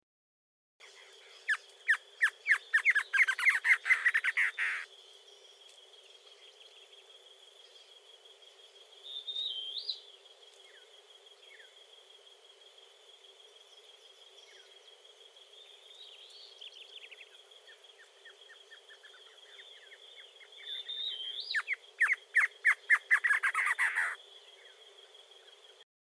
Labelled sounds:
Silvery-cheeked Antshrike (Sakesphorus cristatus)
- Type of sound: song
- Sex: male
- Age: adult
- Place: Poções, Bahia, Brazil
- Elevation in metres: 950
- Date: 2020-08-06 6:43